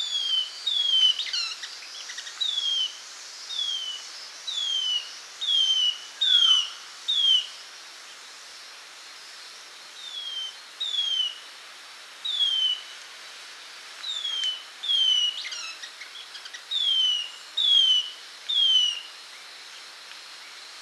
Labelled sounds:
Alagoas Antwren (Myrmotherula snowi)